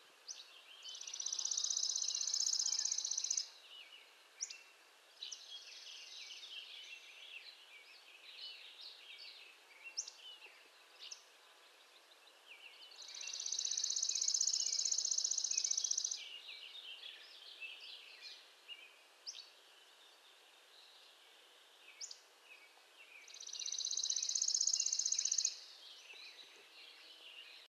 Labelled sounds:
Chipping Sparrow (Spizella passerina)
- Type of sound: song